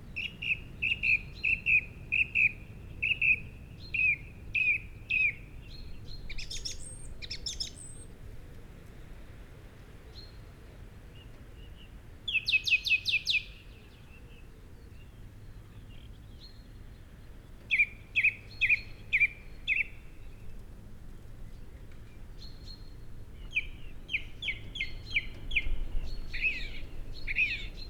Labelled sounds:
Song Thrush (Turdus philomelos)
- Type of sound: song